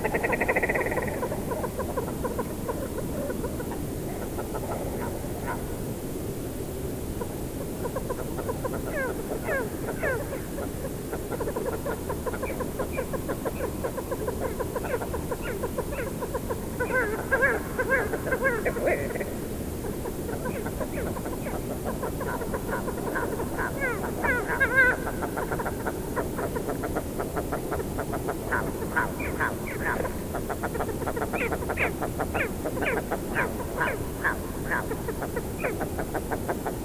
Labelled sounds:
Willow Ptarmigan (Lagopus lagopus)